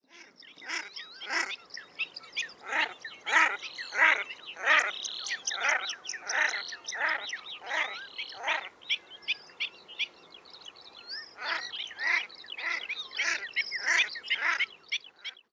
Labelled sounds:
Common Shelduck (Tadorna tadorna)
- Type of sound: call
- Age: adult
- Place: Daviaud lim041, France
- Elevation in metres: 0
- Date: 2023-04-25 11:51